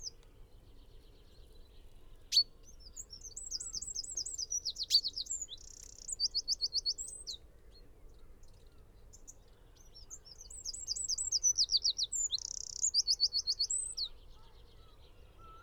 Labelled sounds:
Eurasian Wren (Troglodytes troglodytes)
- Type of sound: song
- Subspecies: troglodytes
- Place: Ryedale District (near Helperthorpe), North Yorkshire, England, United Kingdom
- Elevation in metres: 80
- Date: 2020-03-25 06:05